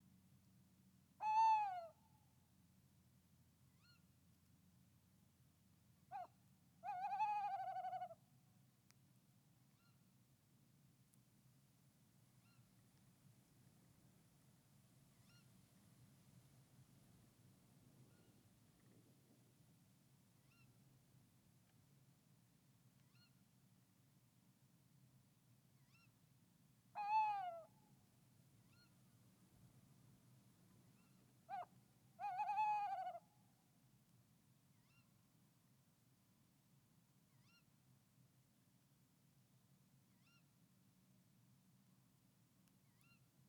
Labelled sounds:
Tawny Owl (Strix aluco)
- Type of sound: call
- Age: adult
- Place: near Hessay, York, England, United Kingdom
- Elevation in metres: 20
- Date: 2021-03-26 01:00
- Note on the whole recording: hoot near open mic at nest site, unprocessed